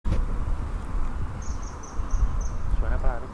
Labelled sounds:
Common Kingfisher (Alcedo atthis)
- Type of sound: alarm call, call
- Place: parque del alamillo, sevilla, andalucía, Spain
- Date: 2014-11-10